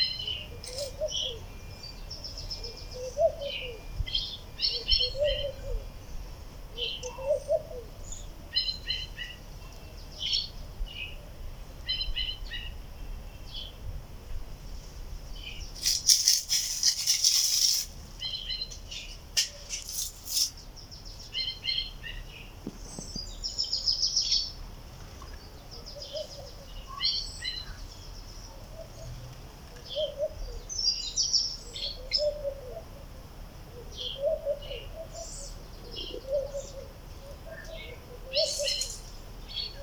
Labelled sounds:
Grey-backed Camaroptera (Camaroptera brevicaudata)
- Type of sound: call